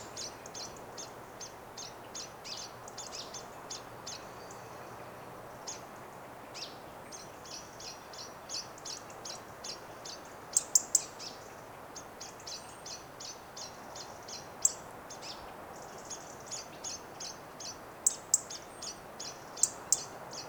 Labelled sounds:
European Robin (Erithacus rubecula)
- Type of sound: call